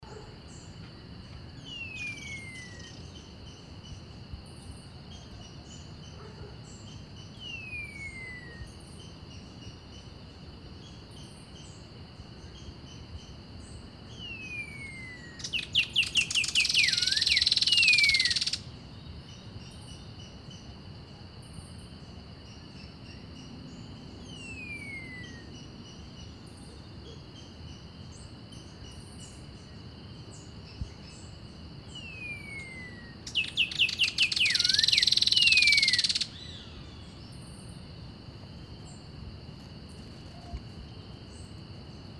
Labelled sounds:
Black-winged Saltator (Saltator atripennis)
- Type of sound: song
- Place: Clarita Botero, Ibagué, Tolima, Colombia
- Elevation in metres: 1600
- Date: 2013-06-09 07:46